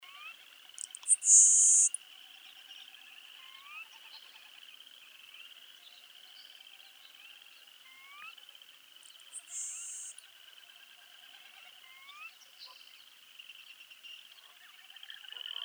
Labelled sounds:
LeConte's Sparrow (Ammospiza leconteii)
- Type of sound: song
- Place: Rocky View County, Division No. 6, Alberta, Canada
- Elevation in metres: 1300
- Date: 2014-06-08 22:32
- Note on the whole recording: Individual No 3 recorded today